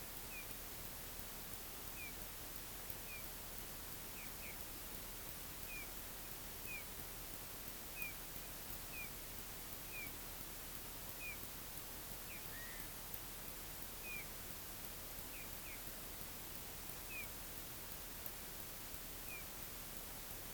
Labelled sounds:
Eurasian Bullfinch (Pyrrhula pyrrhula)
- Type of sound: call, subsong
- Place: Chapelle-des-Bois, Doubs, Bourgogne-Franche-Comté, France
- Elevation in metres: 1200
- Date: 2020-12-30 08:00